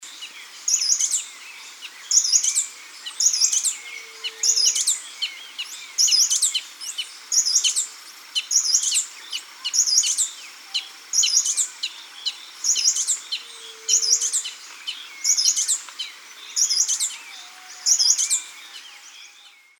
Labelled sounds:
Scale-throated Hermit (Phaethornis eurynome)
- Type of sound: song
- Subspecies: eurynome
- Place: Boa Nova, BA - wet forest, Brazil
- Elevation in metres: 825
- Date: 2001-11-07 15:52
- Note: Perched in scrubby undergrowth beside road leading to humid forest